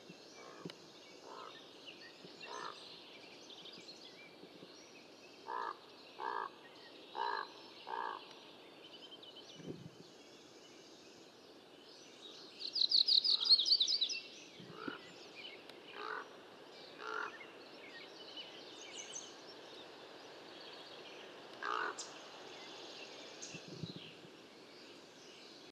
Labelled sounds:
Northern Raven (Corvus corax)
- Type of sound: call